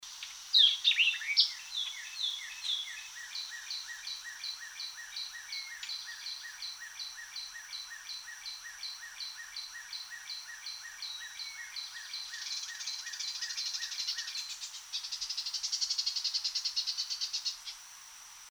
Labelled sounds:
Northern Cardinal (Cardinalis cardinalis)
- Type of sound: song
- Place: Raven Run, Fayette County, Kentucky, United States
- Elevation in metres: 280
- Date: 2016-07-11 11:00
- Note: Extra long song Editing: High-pass filter, cutoff frequency 1kHz, some amplification Equipment: Olympus WS-822 digital recorder with Audio-technica ATR 6550 shotgun